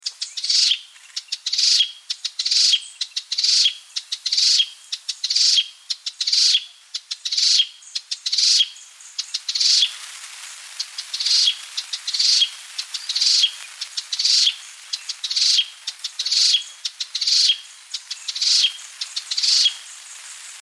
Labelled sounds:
Red-tailed Vanga (Calicalicus madagascariensis)
- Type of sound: call
- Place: Ifaty (Mossa park), ca 26 km N of Toliara, Toliara Prov., Madagascar
- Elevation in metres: 20
- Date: 2010-11-06 8:43